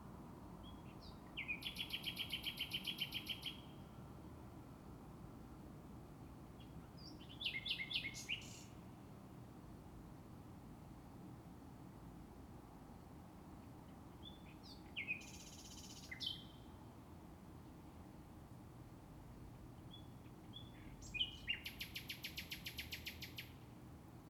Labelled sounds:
Common Nightingale (Luscinia megarhynchos)
- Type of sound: song